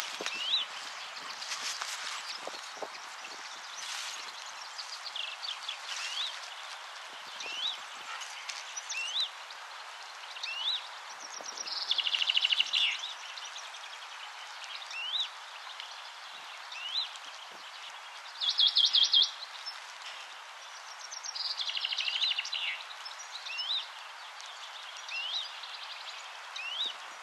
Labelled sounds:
Western Bonelli's Warbler (Phylloscopus bonelli)
- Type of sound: call, song
- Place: Fuentes de Ropel, Zamora, Castilla y León, Spain
- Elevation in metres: 700
- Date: 2023-05-17 12:00